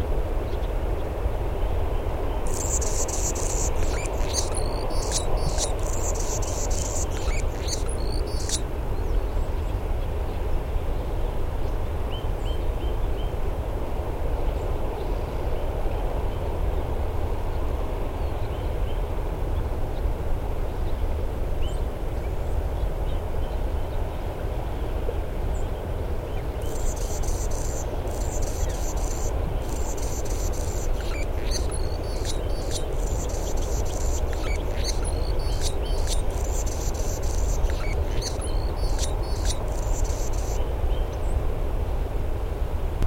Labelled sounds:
Anna's Hummingbird (Calypte anna)
- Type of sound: song